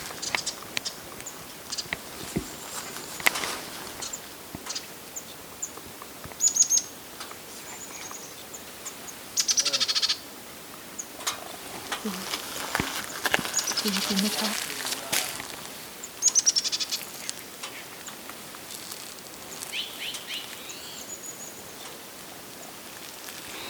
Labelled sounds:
Bridled Titmouse (Baeolophus wollweberi)
- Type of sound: call, song
- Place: Willcox, Cochise County, Arizona, United States
- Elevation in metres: 1600
- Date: 2018-10-13 7:50